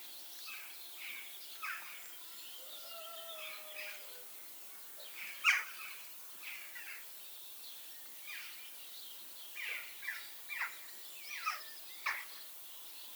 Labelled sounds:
Western Jackdaw (Coloeus monedula)